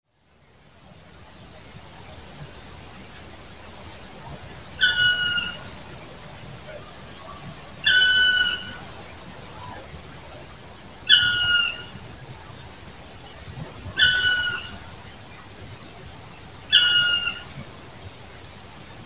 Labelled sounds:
Black Woodpecker (Dryocopus martius)
- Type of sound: call, drumming
- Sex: female, male
- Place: Borovata gora, Strelcha, Pazardzhik Province, Bulgaria
- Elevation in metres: 480
- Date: 2015-11-21 15:38
- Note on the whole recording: Drumming male at 02:53